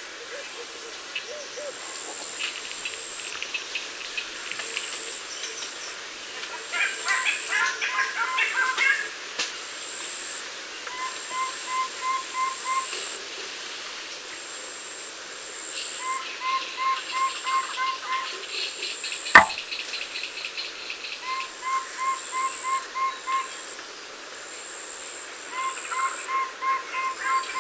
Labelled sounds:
White-spotted Flufftail (Sarothrura pulchra)
- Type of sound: song